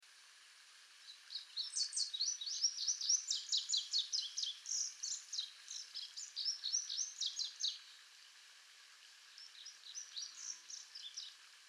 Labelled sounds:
Lazuli Bunting (Passerina amoena)
- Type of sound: song
- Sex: male
- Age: adult
- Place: San Bernardino National Wildlife Refuge, Cochise County, Arizona, United States
- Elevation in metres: 1100
- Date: 2021-08-21 09:33
- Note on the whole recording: adult males, at least two singing, migrants, singing from 5 m up in a hackberry and unseen in a willow